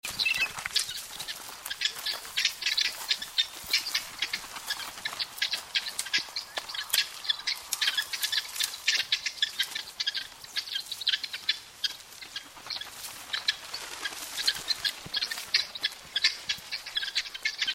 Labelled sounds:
Helmeted Guineafowl (Numida meleagris)
- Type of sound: call
- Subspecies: papillosus
- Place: Avis Dam, Windhoek, Namibia
- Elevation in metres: 1720
- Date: 2009-11-11 06:54